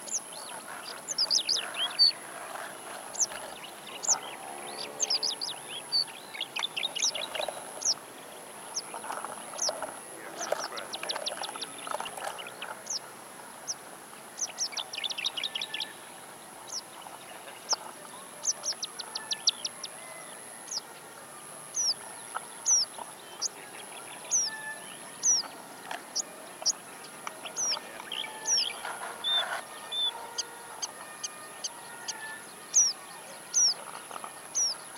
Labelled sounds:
Horsfield's Bush Lark (Mirafra javanica)
- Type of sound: flight call, song
- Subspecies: philippinensis
- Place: Luzon: University of the Philippines Los BaÐos campus; International Rice Institute, Philippines
- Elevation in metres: 80
- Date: 2010-04-08
- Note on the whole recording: Song flight high above rough pasture